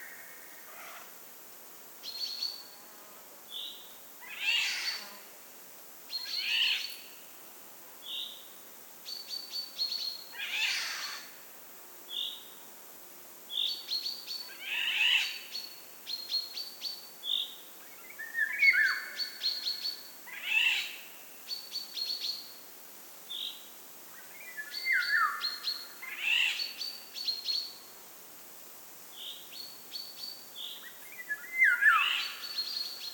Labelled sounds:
Eurasian Golden Oriole (Oriolus oriolus)